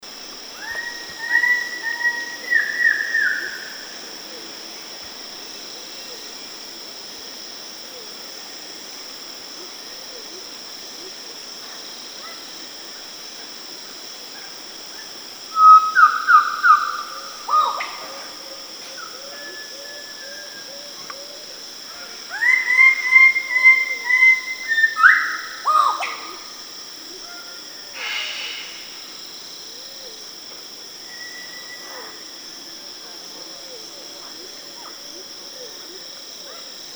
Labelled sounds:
Lesser Bird-of-paradise (Paradisaea minor)
- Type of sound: call
- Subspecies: minor
- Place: Keki Lodge area, Madang Province, Papua New Guinea
- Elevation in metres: 850
- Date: 2015-07-31 07:57